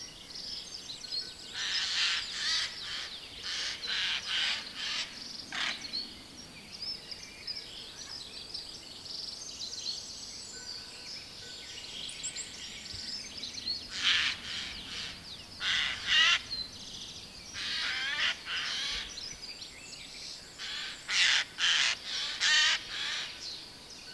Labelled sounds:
Eurasian Jay (Garrulus glandarius)
- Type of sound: call